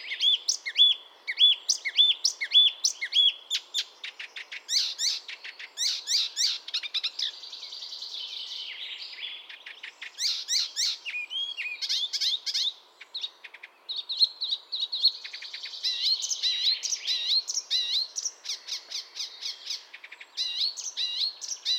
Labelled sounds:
Icterine Warbler (Hippolais icterina)